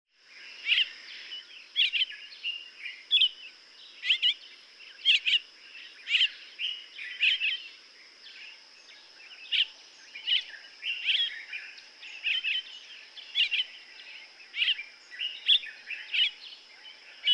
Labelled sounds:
Violet-backed Starling (Cinnyricinclus leucogaster)